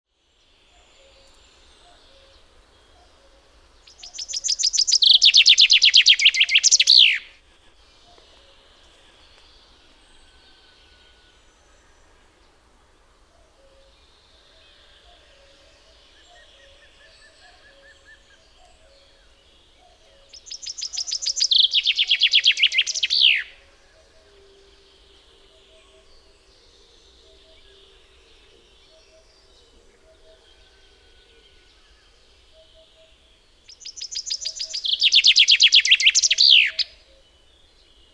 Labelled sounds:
Common Chaffinch (Fringilla coelebs)
- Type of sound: song
- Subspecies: coelebs
- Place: Leoncin, Poland
- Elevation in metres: 90
- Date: 2014-06-04 11:00